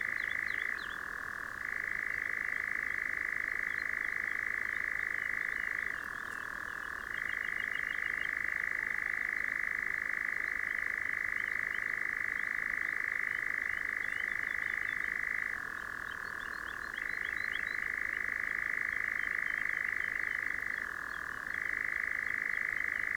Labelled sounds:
European Nightjar (Caprimulgus europaeus)
- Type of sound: song